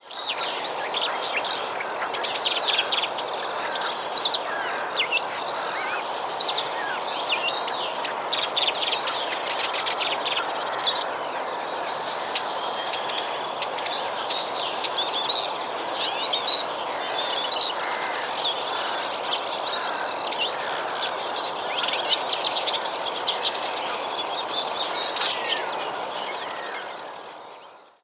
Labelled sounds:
Red-backed Shrike (Lanius collurio)
- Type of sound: song
- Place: Viikki-Vanhankaupunginlahti, Helsinki, Uusimaa, Finland
- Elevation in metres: 0
- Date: 2022-06-07 06:20